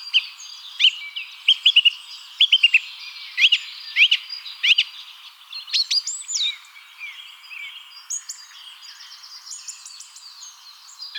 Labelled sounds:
Song Thrush (Turdus philomelos)
- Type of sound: song